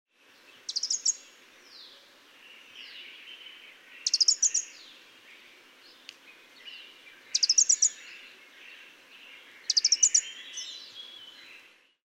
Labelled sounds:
Purple-banded Sunbird (Cinnyris bifasciatus)
- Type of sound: call
- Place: Kabompo gorge, North-Western province, Zambia
- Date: 2019-09-17 06:30